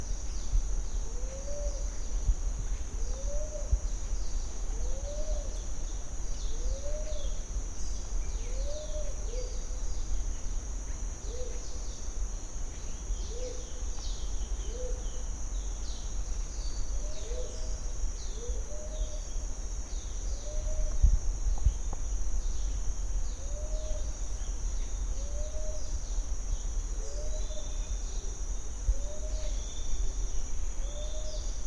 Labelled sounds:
Little Cuckoo-Dove (Macropygia ruficeps)
- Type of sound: song
- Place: Matawai La Pawu, East Sumba Regency, East Nusa Tenggara, Indonesia
- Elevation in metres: 900
- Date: 2014-08-03 14:55
- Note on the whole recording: These birds are currently subsumed under Little Cuckoo-dove but this bird is considered a seperate, yet undescribed species (Eucalypt Cuckoo-dove) by Eaton et all - Birds of the Indonesian Archipelago (2016). Occurs on Sumba, Timor, Alor and Pantar and presumably also Wetar. Vocally very different from Little Cuckoo-dove